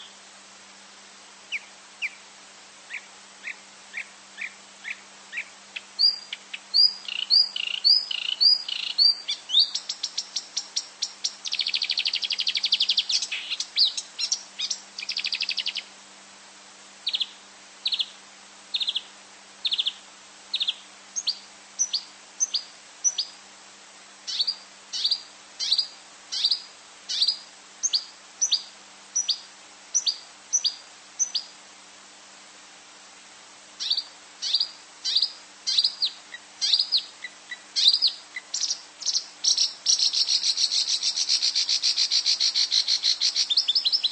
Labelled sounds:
Marsh Warbler (Acrocephalus palustris)
- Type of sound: song